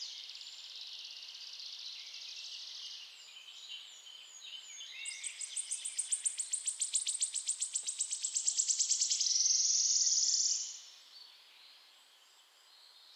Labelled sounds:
Wood Warbler (Phylloscopus sibilatrix)
- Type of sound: song